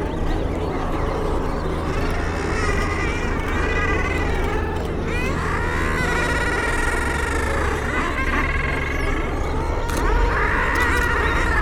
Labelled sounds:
Common Murre (Uria aalge)